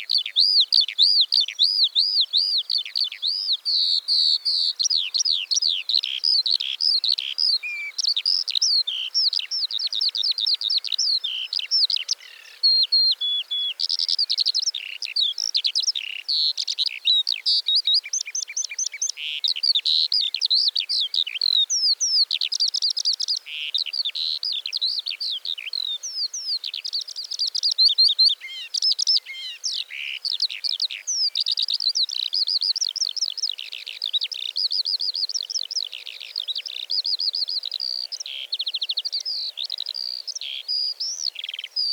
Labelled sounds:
Eurasian Skylark (Alauda arvensis)
- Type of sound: song